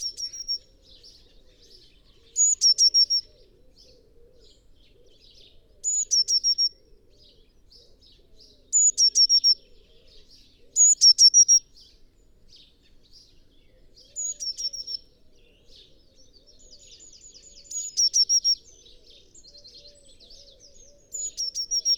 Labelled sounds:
Eurasian Blue Tit (Cyanistes caeruleus)
- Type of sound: call, song
- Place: Ryedale District (near Helperthorpe), North Yorkshire, England, United Kingdom
- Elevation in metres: 80
- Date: 2017-05-01 05:29